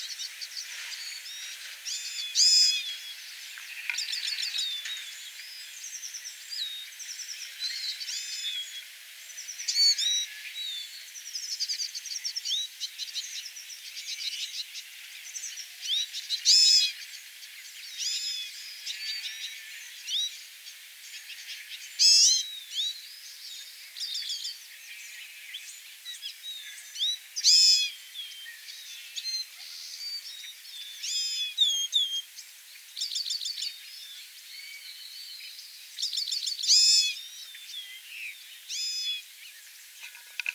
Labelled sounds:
Lesser Goldfinch (Spinus psaltria)
- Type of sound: call
- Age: juvenile
- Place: Tláhuac (near Ciudad de México), Ciudad de México, Mexico
- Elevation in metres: 2200
- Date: 2020-07-13 07:30